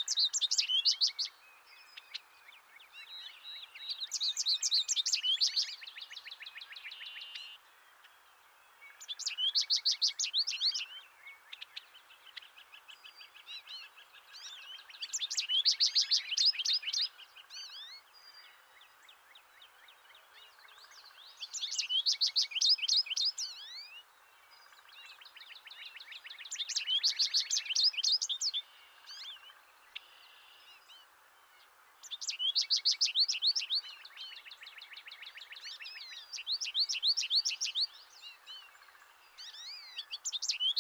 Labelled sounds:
American Goldfinch (Spinus tristis)